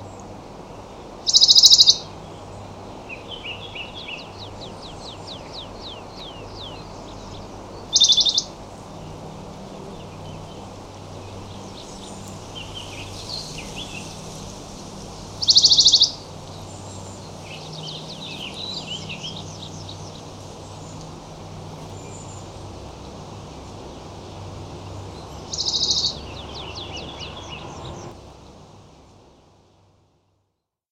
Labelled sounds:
Western Bonelli's Warbler (Phylloscopus bonelli)
- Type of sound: song